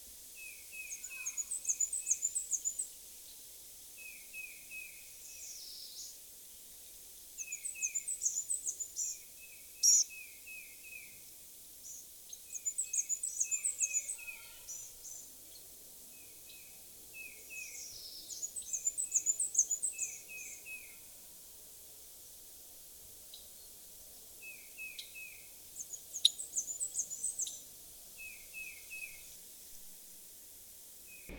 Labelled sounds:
Black-and-white Warbler (Mniotilta varia)
- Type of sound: song